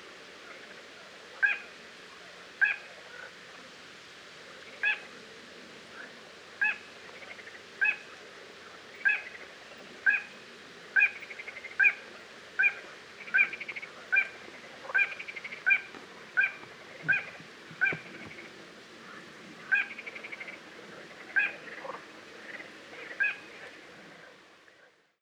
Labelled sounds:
Little Crake (Zapornia parva)
- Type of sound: song